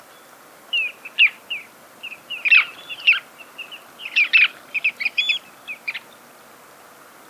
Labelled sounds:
Ruddy Turnstone (Arenaria interpres)
- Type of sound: flight call
- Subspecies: interpres
- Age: adult
- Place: Arrondissement Brugge (near Knokke-Heist), West Flanders, Flanders, Belgium
- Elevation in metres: 0
- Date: 2022-09-05 16:00
- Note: Highpass filter, noise reduction, normalisation